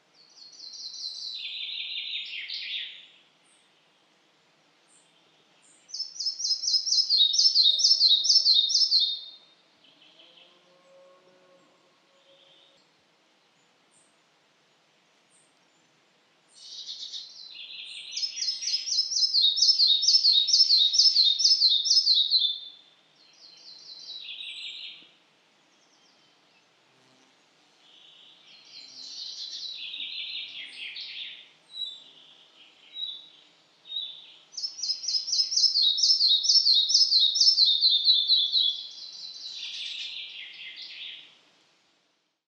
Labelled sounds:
Red-breasted Flycatcher (Ficedula parva)
- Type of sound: song